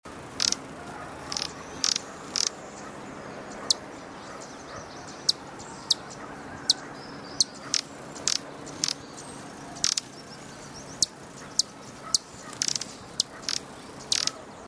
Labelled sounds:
Sparkling Violetear (Colibri coruscans)
- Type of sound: call
- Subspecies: coruscans
- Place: Parque Universitario (PUEAR), Universidad Nacional de Loja, Loja, Ecuador
- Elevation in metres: 2270
- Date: 2012-05-12 07:00